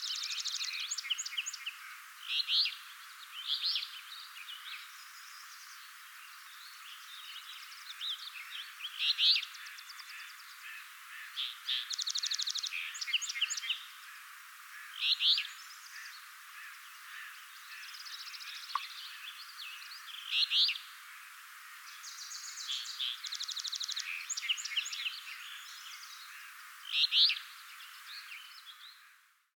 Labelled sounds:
Alder Flycatcher (Empidonax alnorum)
- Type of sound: song